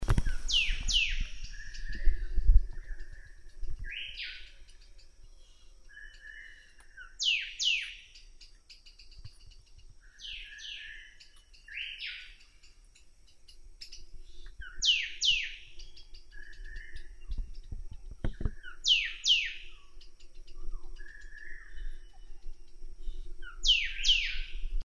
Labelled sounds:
Sooty Thicket Fantail (Rhipidura threnothorax)
- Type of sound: song
- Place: near Malagufuk, Klasow Valley, Sorong, Papua Barat, Indonesia
- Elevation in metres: 100
- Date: 2019-07-29 09:00
- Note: 2-note call - the regular call in Malagufuk- instead of the usual 3 note call of the species elsewhere in West Papua